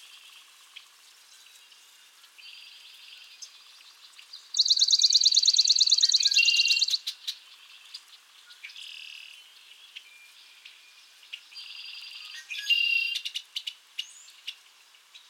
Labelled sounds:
Swamp Sparrow (Melospiza georgiana)
- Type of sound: song